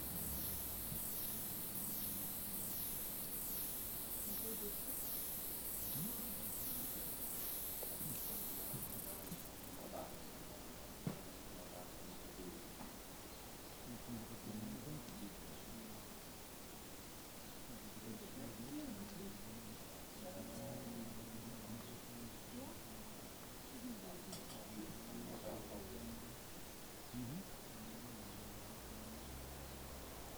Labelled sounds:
Stripe-winged Grasshopper (Stenobothrus lineatus)
- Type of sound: calling song
- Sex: male
- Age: adult
- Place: Espot, Spain
- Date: 2009-07-20 14:42